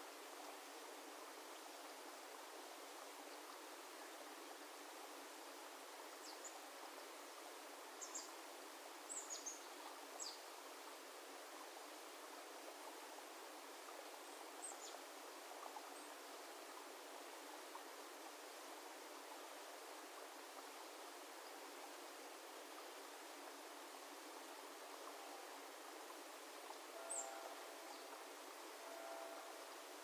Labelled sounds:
Marsh Tit (Poecile palustris)
- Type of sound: call